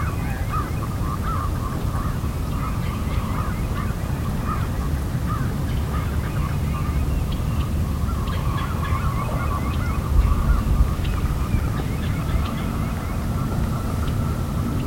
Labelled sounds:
Common Merganser (Mergus merganser)
- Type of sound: call